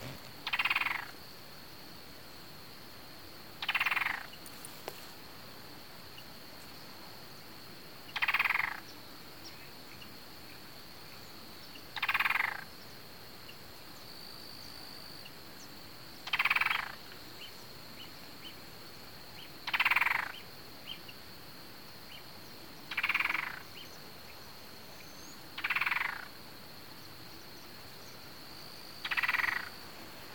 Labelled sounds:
Slaty Spinetail (Synallaxis brachyura)
- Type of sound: call
- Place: RNA Arrierito Antioqueño, Anorí, Antioquia, Colombia
- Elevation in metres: 1800
- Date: 2018-03-05 17:30